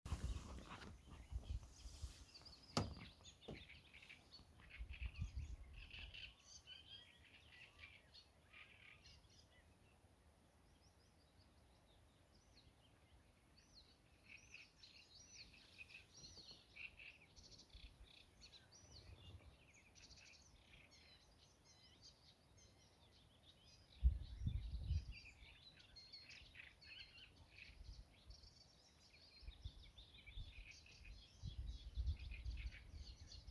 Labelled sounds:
Great Reed Warbler (Acrocephalus arundinaceus)
- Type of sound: song
- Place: Holmsåns mynning, Mellerud Municipality, Västra Götalands län, Sweden
- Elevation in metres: 50
- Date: 2021-05-16 08:25